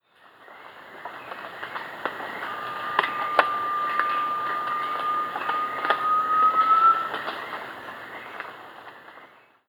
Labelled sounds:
Black-crowned Pitta (Erythropitta ussheri)
- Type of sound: song
- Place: Rainforest Discovery Centre, Sandakan, Sabah, Malaysia
- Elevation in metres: 20
- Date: 2017-12-24 13:23
- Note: Two territories found at RDC during the visit